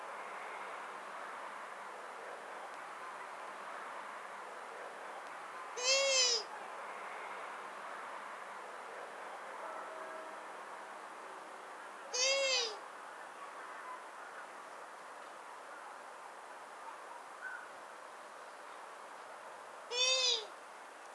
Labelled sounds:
Long-eared Owl (Asio otus)
- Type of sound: call
- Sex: female
- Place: Driel, Overbetuwe, Gelderland, Netherlands
- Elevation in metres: 10
- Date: 2019-02-23 18:58